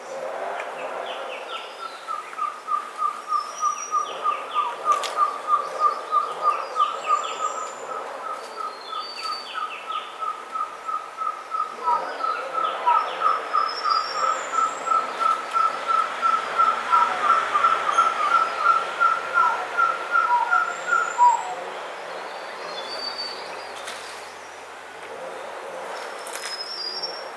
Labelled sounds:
Red-breasted Partridge (Arborophila hyperythra)
- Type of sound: song
- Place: Kinabalu National Park, Sabah, Malaysia
- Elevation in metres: 1570
- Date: 2019-02-27 08:27
- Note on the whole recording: Three birds jumping up and down as they called towards each other